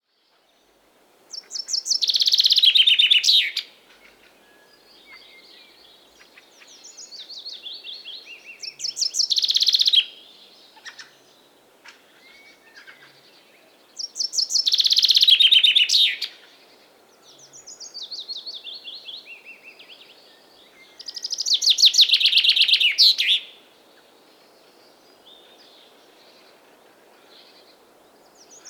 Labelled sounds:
Common Chaffinch (Fringilla coelebs)
- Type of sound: song
- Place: Säräisniemi, Vaala, Kainuu, Finland
- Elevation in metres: 130
- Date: 2022-05-24 06:10